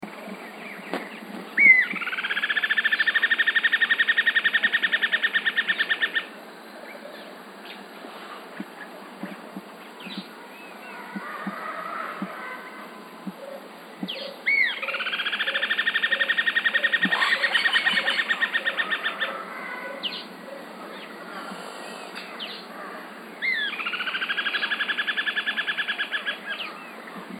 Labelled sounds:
Black-crested Antshrike (Sakesphorus canadensis)
- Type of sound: call
- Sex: male
- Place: Carauari, State of Amazonas, Brazil
- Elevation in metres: 100
- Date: 2014-12-04 08:30